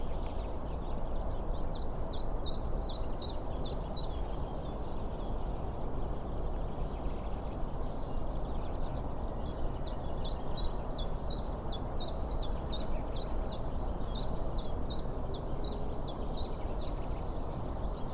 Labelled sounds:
Common Chiffchaff (Phylloscopus collybita)
- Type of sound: song
- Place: Arrondissement de Reims (near Reims), Marne, Grand Est, France
- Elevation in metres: 90
- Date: 2022-03-05 08:30